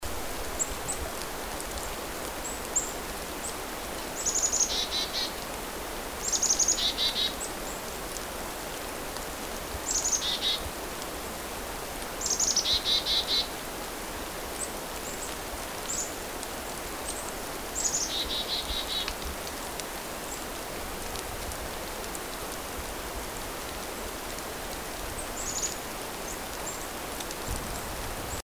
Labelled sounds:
Carolina Chickadee (Poecile carolinensis)
- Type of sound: call
- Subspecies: carolinensis
- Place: United States Clingman's Dome Rd., Great Smoky Mountains National Park, North Carolina, United States
- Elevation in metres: 1800
- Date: 2011-01-19